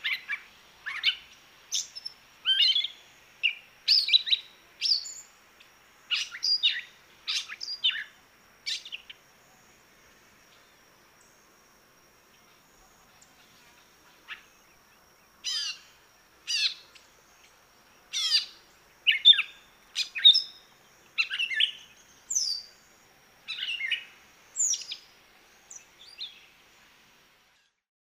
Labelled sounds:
Grey Catbird (Dumetella carolinensis)